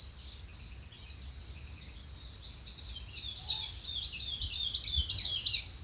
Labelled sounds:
White-collared Swift (Streptoprocne zonaris)
- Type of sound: flight call
- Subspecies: zonaris
- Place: Fazenda Rio Vermelho, Rio Bonito, RJ, Brazil
- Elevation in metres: 80
- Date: 2020-10-14 11:00